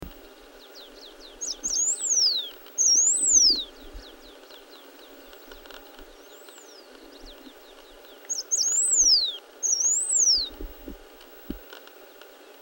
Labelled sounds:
Blue Finch (Porphyrospiza caerulescens)
- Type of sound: song
- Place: Carrancas, Carrancas, Minas Gerais, Brazil
- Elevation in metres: 1100
- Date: 2014-01-16 06:00